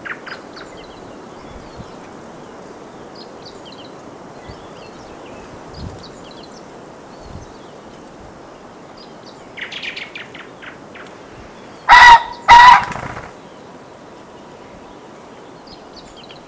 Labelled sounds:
Common Pheasant (Phasianus colchicus)
- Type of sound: song